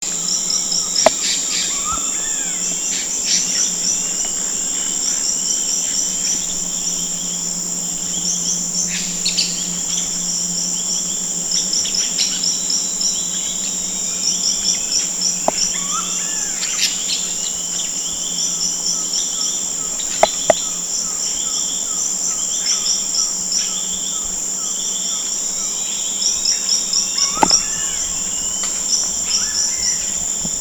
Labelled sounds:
Scaly-breasted Woodpecker (Celeus grammicus)
- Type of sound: alarm call, song
- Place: Cujubim, Rondônia, Brazil
- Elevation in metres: 110
- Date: 2014-11-05 07:00
- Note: FCF01132 - Fonoteca Casa da Floresta